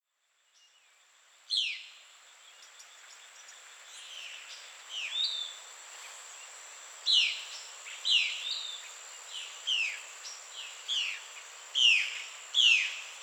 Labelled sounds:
Violaceous Jay (Cyanocorax violaceus)
- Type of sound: song
- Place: Bosque El Algarrobo, Vereda San Pedro, Tamara, Casanare, Colombia
- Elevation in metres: 560
- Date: 2015-03-22 16:50
- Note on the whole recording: ID accurancy: 100%. Habitat: Borde de bosque secundario. Distance to mic: 20 m. Tascam DR-100MKII, internal mic. Reference: 150321_2137